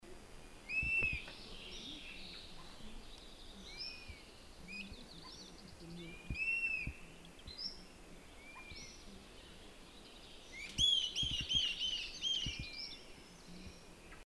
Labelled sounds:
Dusky-capped Flycatcher (Myiarchus tuberculifer)
- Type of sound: call
- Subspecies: olivascens
- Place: Pinery Canyon, Chiricahua Mountains, Cochise County, Arizona, United States
- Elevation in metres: 2100
- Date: 2009-05-26 06:12
- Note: two birds vocalizing, one in the background